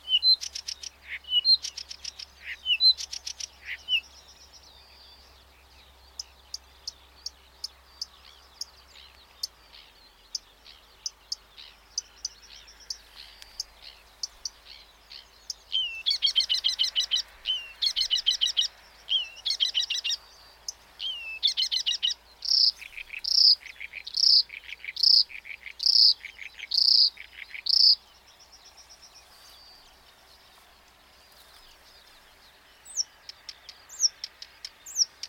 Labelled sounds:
Blyth's Reed Warbler (Acrocephalus dumetorum)
- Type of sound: song